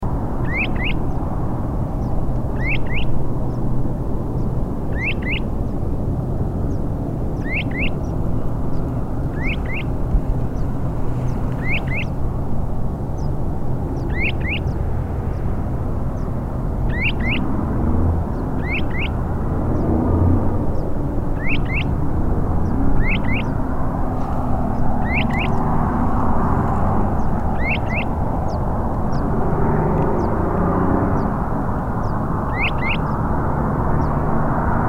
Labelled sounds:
LeConte's Thrasher (Toxostoma lecontei)
- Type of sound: call
- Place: "Thrasher Corner", Baseline/Salome junction, Maricopa County, Arizona, United States
- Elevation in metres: 280
- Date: 2014-01-07 09:05
- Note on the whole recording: Elusive individual delivering calls from higher perch in mesquite, in view. Unfortunate highway noise in background. Habitat is Sonoran desert scrub, with extensive saltbush and sagebrush. Signal amplified several dB